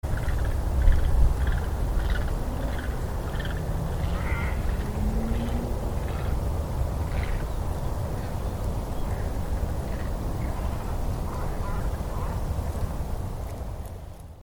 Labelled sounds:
Great Egret (Ardea alba)
- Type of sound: flight call
- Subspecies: alba
- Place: Marais de l'Etournel, Pougny, Ain, France
- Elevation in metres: 340
- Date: 2012-12-28 10:30
- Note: Call after take-off